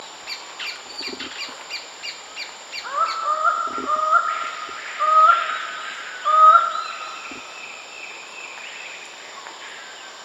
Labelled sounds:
Slaty-backed Forest Falcon (Micrastur mirandollei)
- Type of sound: song
- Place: 'piste Armontabo', piste de Saut Maripa, Saint-Georges, French Guiana
- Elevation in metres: 90
- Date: 2019-01-26 10:30